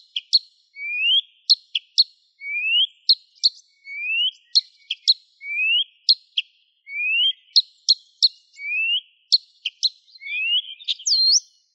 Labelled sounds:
Blyth's Reed Warbler (Acrocephalus dumetorum)
- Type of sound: song